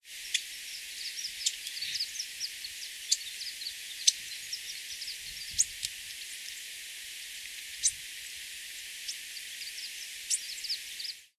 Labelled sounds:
Scarlet-bellied Mountain Tanager (Anisognathus igniventris)
- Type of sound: call
- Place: Bosque Unchog, Huánuco, Peru
- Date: 2008-07-29 11:00
- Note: ID certainty 100%. (Archiv. tape 533 side A track 126 seq. A)